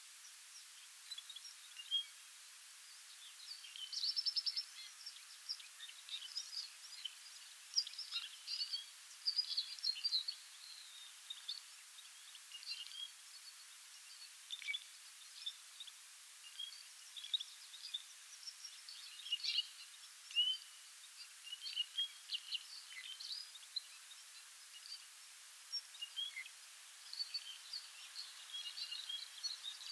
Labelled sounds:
Lawrence's Goldfinch (Spinus lawrencei)